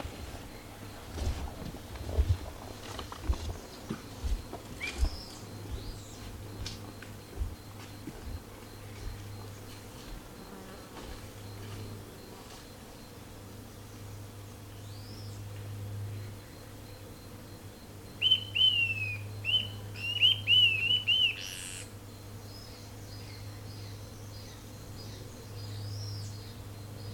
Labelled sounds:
Pale-edged Flycatcher (Myiarchus cephalotes)